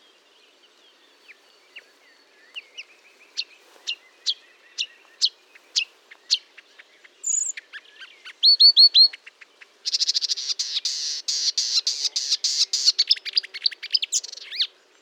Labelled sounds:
Marsh Warbler (Acrocephalus palustris)
- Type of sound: song